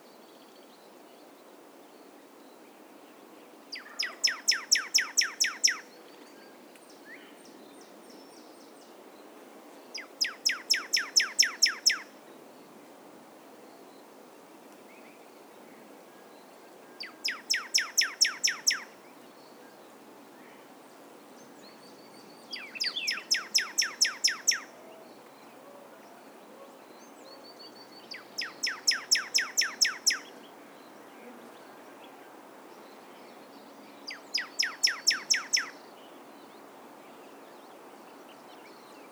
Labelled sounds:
Pyrrhuloxia (Cardinalis sinuatus)
- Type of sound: song